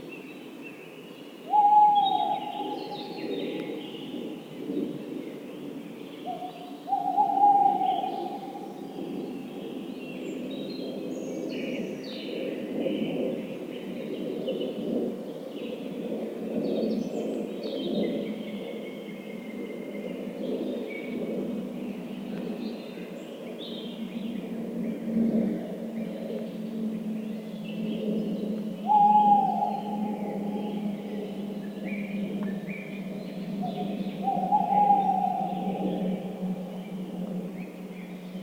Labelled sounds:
Tawny Owl (Strix aluco)
- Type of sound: song